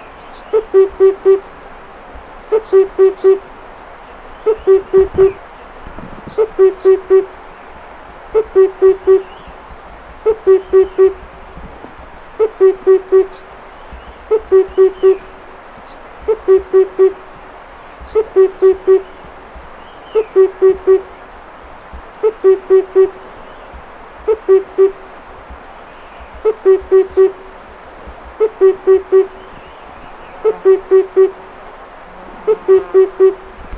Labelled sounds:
Himalayan Cuckoo (Cuculus saturatus)